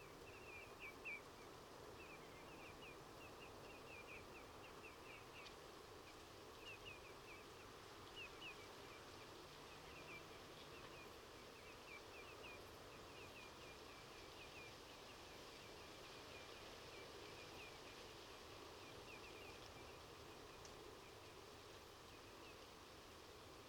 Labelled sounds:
Common Greenshank (Tringa nebularia)
- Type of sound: nocturnal flight call